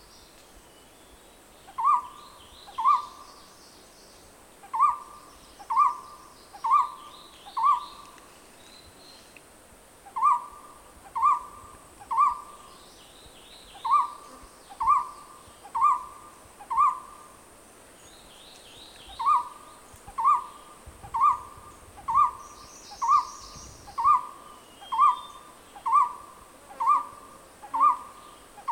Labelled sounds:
Golden-throated Barbet (Psilopogon franklinii)
- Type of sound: song